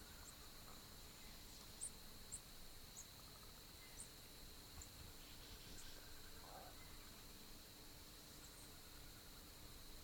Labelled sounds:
Chiribiquete Emerald (Chlorostilbon olivaresi)